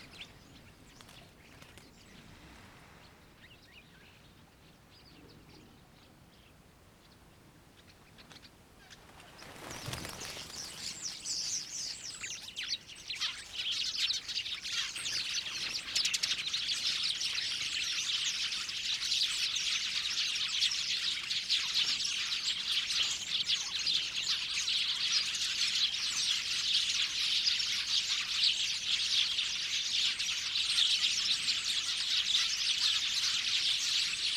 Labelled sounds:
Eurasian Tree Sparrow (Passer montanus)